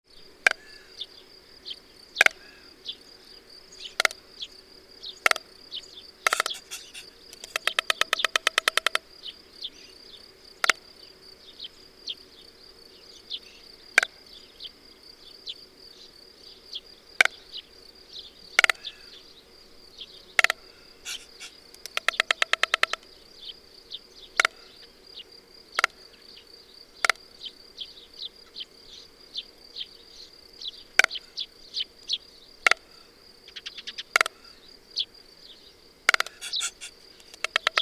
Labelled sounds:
White Stork (Ciconia ciconia)
- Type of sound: alarm call
- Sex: female
- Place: Gmina Rząśnik (near Wincentowo), Wyszków County, Masovian Voivodeship, Poland
- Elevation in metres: 90
- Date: 2014-06-07 17:00